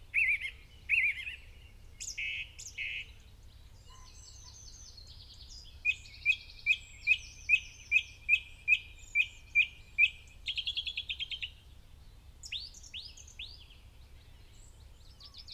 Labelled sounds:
Song Thrush (Turdus philomelos)
- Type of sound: song